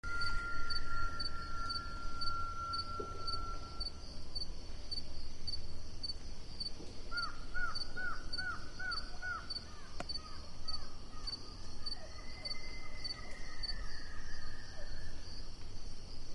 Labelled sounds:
Brazilian Tinamou (Crypturellus strigulosus)
- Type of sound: song
- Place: Floresta Amazonica Hotel, Alta Floresta, MT, Brazil
- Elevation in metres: 280
- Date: 2011-09-29 05:45
- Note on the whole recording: Extended cut. Recorded from the primate trail on the trail toward the Harpy nest. Natural song from bird about 20m away (?)